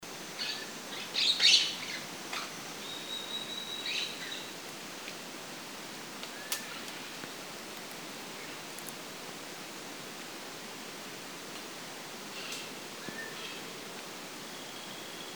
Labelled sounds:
Barred Becard (Pachyramphus versicolor)
- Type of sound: song
- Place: San Lorenzo National Parks station, Santa Marta Mountains, Colombia
- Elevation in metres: 2196
- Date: 2016-03-02 16:30
- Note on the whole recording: Apparently the very first recordings of Barred Becard (Pachyramphus versicolor) for the Santa Marta Mountains. The bird calls at 0:02 and again at 0:28 (also during my announcements at 1:07)